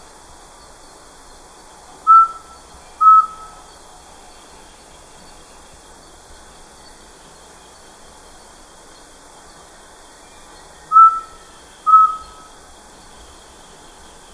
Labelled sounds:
Mountain Scops Owl (Otus spilocephalus)
- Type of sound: song